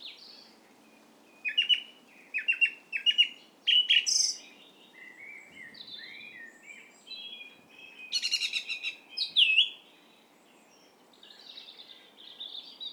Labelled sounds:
Song Thrush (Turdus philomelos)
- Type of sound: song